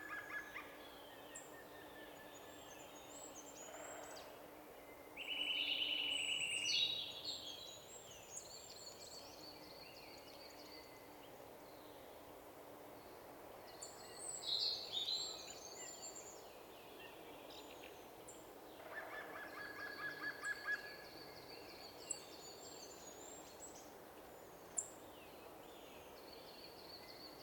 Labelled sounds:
European Green Woodpecker (Picus viridis)